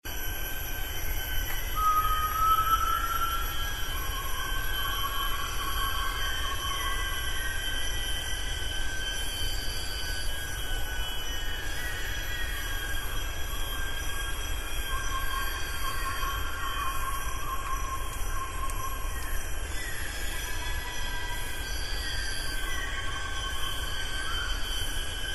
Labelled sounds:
Bornean Peacock-Pheasant (Polyplectron schleiermacheri)
- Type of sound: song
- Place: Sungai Wain Protection Forest, East Kalimantan, Borneo, Indonesia
- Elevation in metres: 50
- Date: 2005-04-26
- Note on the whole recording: Morning. Primary forest in unburned part